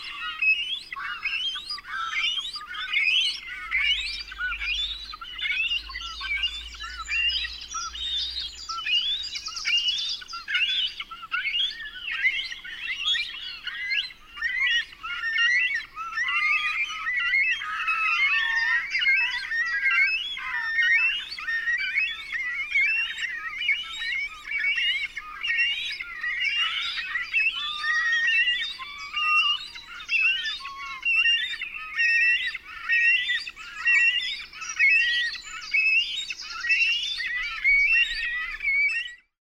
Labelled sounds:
Great Cormorant (Phalacrocorax carbo)
- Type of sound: call